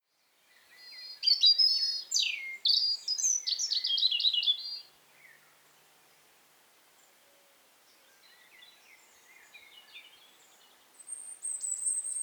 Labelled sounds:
European Robin (Erithacus rubecula)
- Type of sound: song
- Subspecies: rubecula
- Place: Salazac, Gard, Languedoc-Roussillon Midi-Pyrénées, France
- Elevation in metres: 220
- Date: 2016-05-12 20:50
- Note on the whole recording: Same bird as XC316792. High-pass filtered (1000Hz, 6dB)